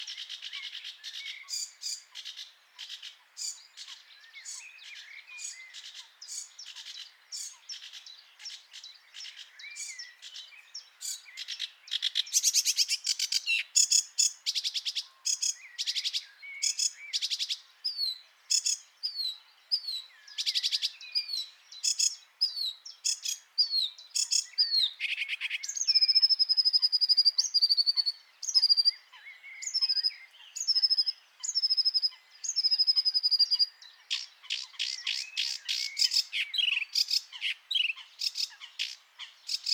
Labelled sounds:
Sedge Warbler (Acrocephalus schoenobaenus)
- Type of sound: song
- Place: Bernissart, Hainaut, Wallonie, Belgium
- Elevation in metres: 20
- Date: 2017-04-27 08:00